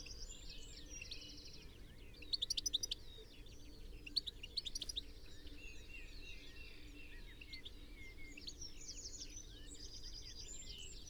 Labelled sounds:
European Goldfinch (Carduelis carduelis)
- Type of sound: call, flight call
- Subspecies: carduelis
- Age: adult
- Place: Ryedale District (near Helperthorpe), North Yorkshire, England, United Kingdom
- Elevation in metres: 80
- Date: 2023-05-03 05:47
- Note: Goldfinch call ... not edited ... background noise